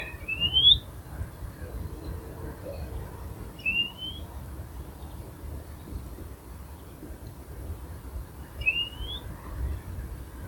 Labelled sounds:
European Greenfinch (Chloris chloris)
- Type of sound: call
- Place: Višnjevac, Općina Osijek, Osječko-baranjska županija, Croatia
- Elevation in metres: 30
- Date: 2021-11-24 15:30